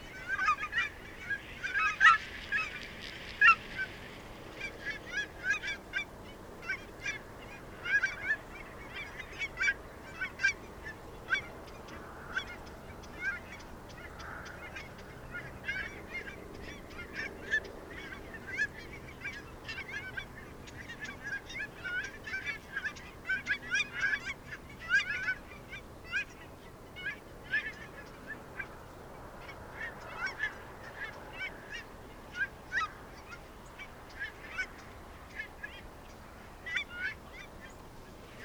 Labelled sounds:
Cackling Goose (Branta hutchinsii)
- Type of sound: call